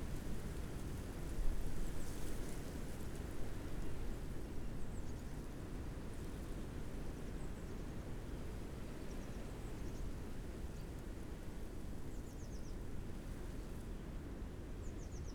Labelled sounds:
Willow Warbler (Phylloscopus trochilus)
- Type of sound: song